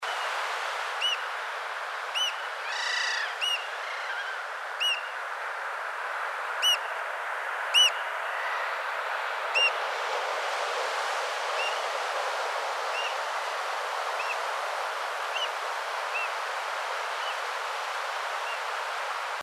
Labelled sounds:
Blackish Oystercatcher (Haematopus ater)
- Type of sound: call
- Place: Playa San Antonio, Lima dept., Peru
- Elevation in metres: 0
- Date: 2009-08-16 09:20
- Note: Calls from two birds overflying and chasing